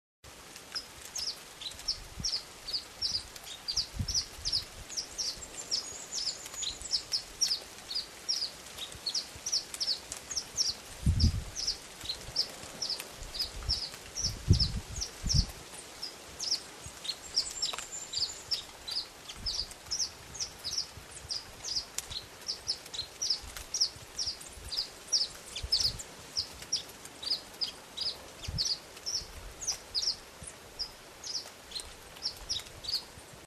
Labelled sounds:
Glossy Flowerpiercer (Diglossa lafresnayii)
- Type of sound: song
- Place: Bosque Protector Cooperativa Jima, Gualaquiza, Morona Santiago, Ecuador
- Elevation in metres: 3000
- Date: 2013-04-15 07:30